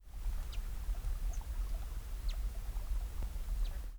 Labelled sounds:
Plumbeous Sierra Finch (Geospizopsis unicolor)
- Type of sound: call
- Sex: female, male
- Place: Vega Los Azules, Los Andes, Región de Valparaíso, Chile
- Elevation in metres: 2300
- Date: 2017-07-01 12:00